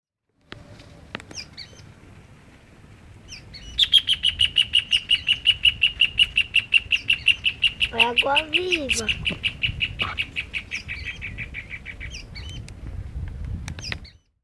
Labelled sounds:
Pale-legged Hornero (Furnarius leucopus)
- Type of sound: song
- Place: riacho do olho dágua mago-Pão de Açúcar-Alagoas-Brasil, Brazil
- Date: 2012-03-10
- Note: Gravado no riacho do olho dágua mago(terreno do finado Dr. Átila .Pão de Açúcar-Alagoas-Brasil